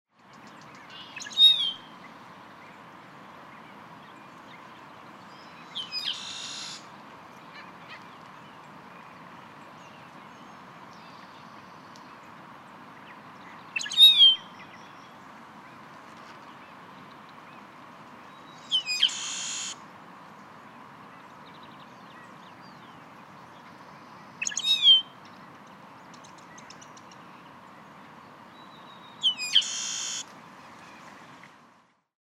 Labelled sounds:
Yellow-winged Blackbird (Agelasticus thilius)
- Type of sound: song
- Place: Desembocadura del rio Maipo, V Región, Chile
- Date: 2018-12-07 07:30